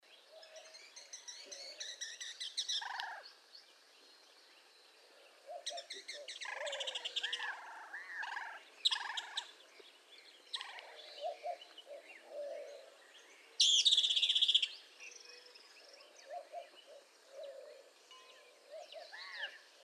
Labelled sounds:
Sinaloa Crow (Corvus sinaloae)
- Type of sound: call
- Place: Las Cabras, Álamos, Sonora, Mexico
- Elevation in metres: 300
- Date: 2018-07-21 05:30
- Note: interesting trilled call as one chased a Crested Caracara and then was strafed by a Thick-billed Kingbird